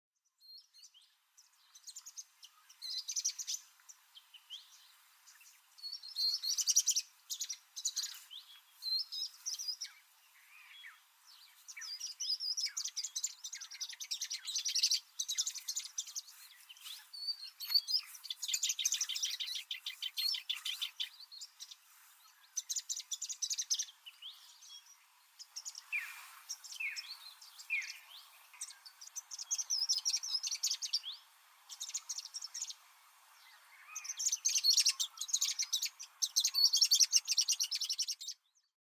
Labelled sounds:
Varied Sittella (Daphoenositta chrysoptera)
- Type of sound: song
- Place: White Hill, The Rural City of Murray Bridge, South Australia, Australia
- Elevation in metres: 130
- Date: 2021-09-12 09:00